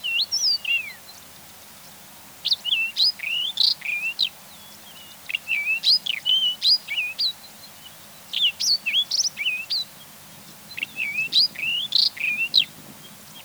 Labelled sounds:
Melodious Lark (Mirafra cheniana)
- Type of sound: song